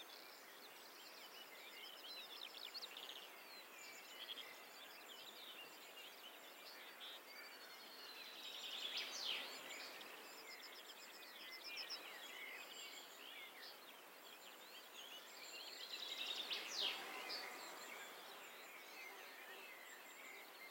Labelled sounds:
Eurasian Skylark (Alauda arvensis)
- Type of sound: song